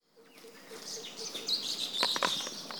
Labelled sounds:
Malagasy Bulbul (Hypsipetes madagascariensis)
- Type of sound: call, song
- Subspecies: madagascariensis
- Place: Antsakoabe, Antsiranana Rural, Antsiranana, Madagascar
- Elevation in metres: 1100
- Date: 2012-11-30 10:30